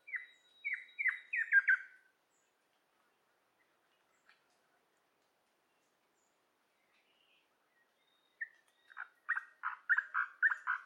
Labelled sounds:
Western Nicator (Nicator chloris)
- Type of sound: song